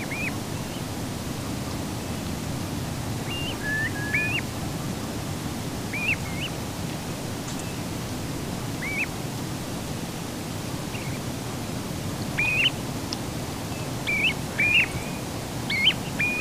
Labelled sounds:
Common Ringed Plover (Charadrius hiaticula)
- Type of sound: nocturnal flight call